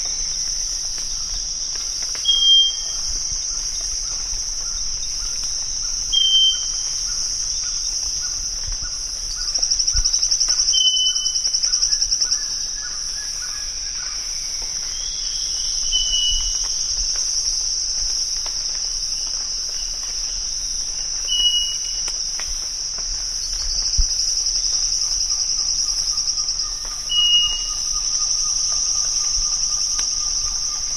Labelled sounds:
Southern Nightingale-Wren (Microcerculus marginatus)
- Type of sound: song